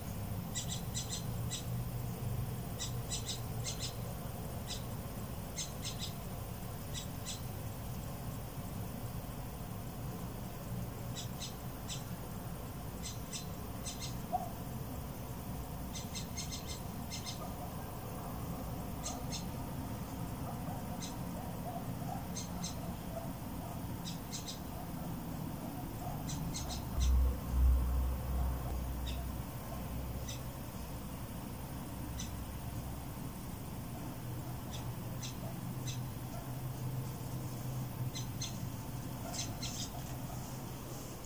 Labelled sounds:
Little Owl (Athene noctua)
- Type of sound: alarm call